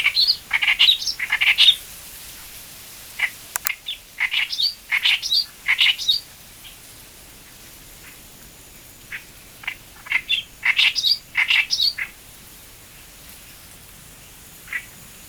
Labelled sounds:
Clamorous Reed Warbler (Acrocephalus stentoreus)
- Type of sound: song